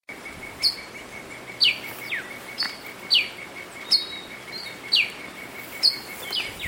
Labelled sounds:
Orinoco Saltator (Saltator orenocensis)
- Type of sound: song
- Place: Apure, Venezuela
- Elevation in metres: 80
- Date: 2010-03-02 09:00